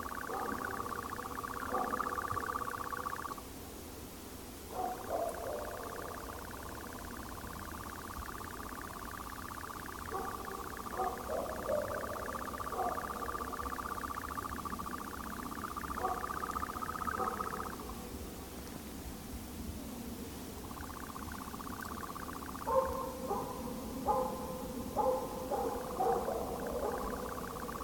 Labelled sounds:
European Nightjar (Caprimulgus europaeus)